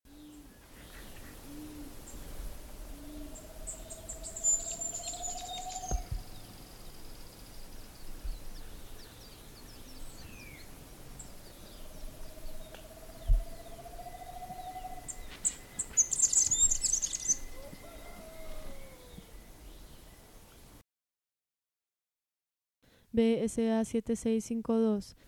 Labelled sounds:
Masked Flowerpiercer (Diglossa cyanea)
- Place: La Cristalina, Colombia
- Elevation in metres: 3100
- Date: 2002-02-21